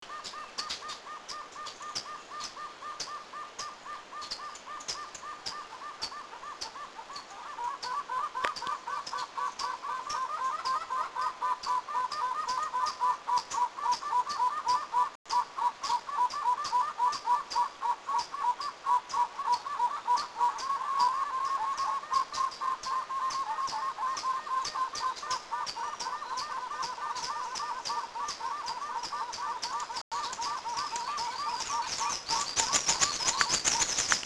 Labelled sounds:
Prong-billed Barbet (Semnornis frantzii)
- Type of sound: call
- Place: Boquete Tree Trek Hotel, Boquete, Chiriqui, Panama
- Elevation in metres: 1600
- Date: 2012-12-20 07:00
- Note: 2 couples calling from a solitary tree at a coffee plantation = altitude around 1.600 meters